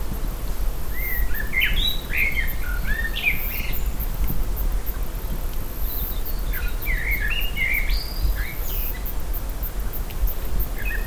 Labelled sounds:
Common Blackbird (Turdus merula)
- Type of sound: song
- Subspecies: merula
- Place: Marlborough District, Marlborough, New Zealand
- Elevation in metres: 1
- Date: 2020-11-15 09:00